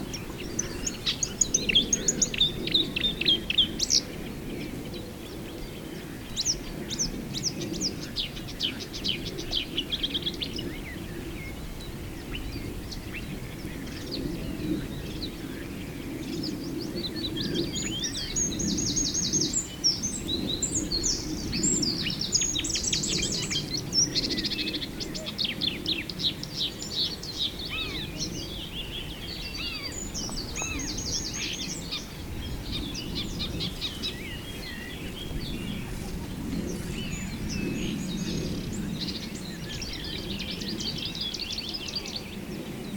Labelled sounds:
Marsh Warbler (Acrocephalus palustris)
- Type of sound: song
- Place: Kalmthout, Antwerpen, Vlaanderen, Belgium
- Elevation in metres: 20
- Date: 2018-05-21 00:00